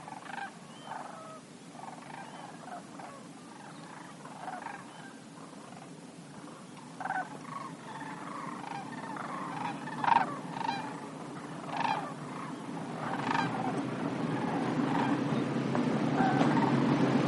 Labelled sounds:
Sandhill Crane (Antigone canadensis)
- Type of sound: call